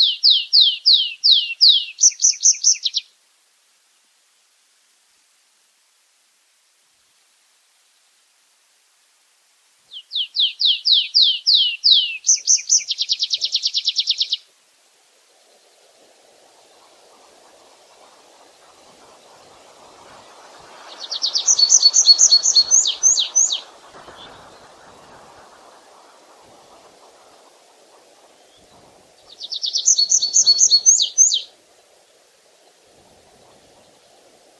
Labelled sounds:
Tree Pipit (Anthus trivialis)
- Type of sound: song